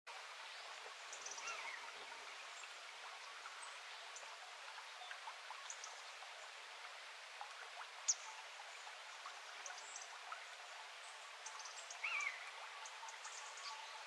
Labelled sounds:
Common Buzzard (Buteo buteo)
- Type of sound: flight call
- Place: santa maría de la nava, badajoz, extremadura, Spain
- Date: 2015-11-14
- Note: El enclave consiste en un pequeño pueblecito de 170 habitantes incrustado en una zona de monte agreste mediterráneo de lo más típico y dehesas de quercíneas. También hay arroyos jalonados de vegetación de ribera como chopos y fresnos